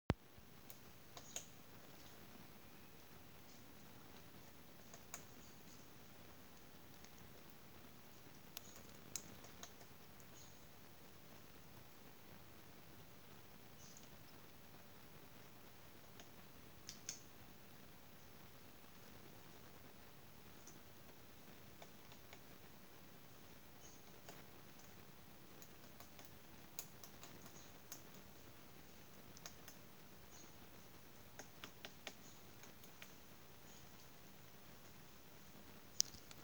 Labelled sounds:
Yucatan Woodpecker (Melanerpes pygmaeus)
- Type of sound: drumming
- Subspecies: tysoni
- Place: El Bight, Guanaja, Bay Islands, Honduras
- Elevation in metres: 30
- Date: 2017-01-29 12:30
- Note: Female foraging